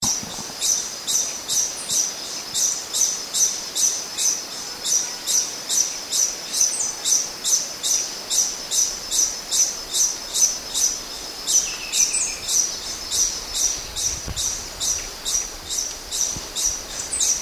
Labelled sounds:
Long-billed Hermit (Phaethornis longirostris)
- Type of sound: song
- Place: Estación Biológica UCA. Jinotega, Nicaragua
- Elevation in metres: 1200
- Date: 2015-11-23 05:30